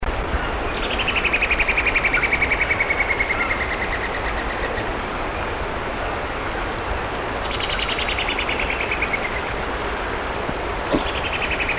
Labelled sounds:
Black-banded Woodcreeper (Dendrocolaptes picumnus)
- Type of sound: song
- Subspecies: casaresi
- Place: Salta: Aguas Calientes, Reserva Nacional Pizarro, Argentina
- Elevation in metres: 550
- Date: 2019-10-18 19:22